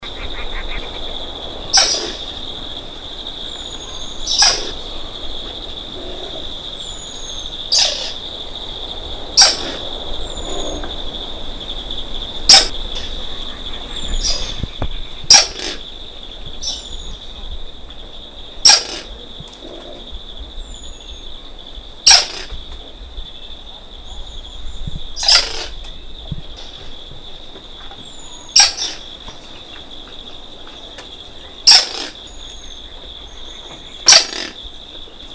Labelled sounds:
Blue Coua (Coua caerulea)
- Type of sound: call
- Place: Chez Arol, Masoala NP, Madagascar
- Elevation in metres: 200
- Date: 2013-12-06 06:30